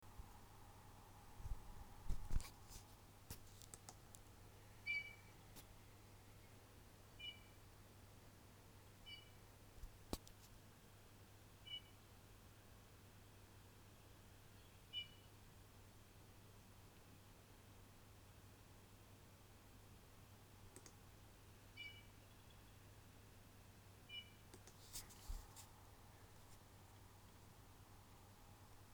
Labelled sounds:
Eurasian Bullfinch (Pyrrhula pyrrhula)
- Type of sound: call
- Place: Pegswood, United Kingdom
- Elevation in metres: 40
- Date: 2012-02-09 14:04